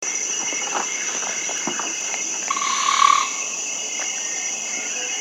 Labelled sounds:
Rufous-sided Broadbill (Smithornis rufolateralis)
- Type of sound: song
- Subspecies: rufolateralis
- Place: Kakum National Park, Ghana
- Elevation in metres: 170
- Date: 2013-02-22